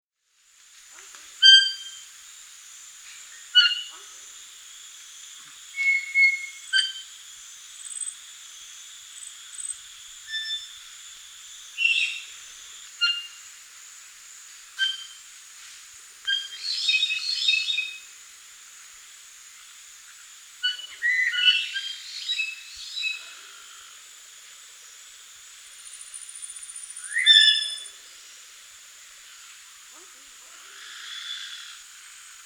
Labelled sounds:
White-bellied Parrot (Pionites leucogaster)
- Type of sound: call
- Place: R’o Yanayacu area near Muyuna lodge, Loreto, Peru
- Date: 2010-08-02 8:30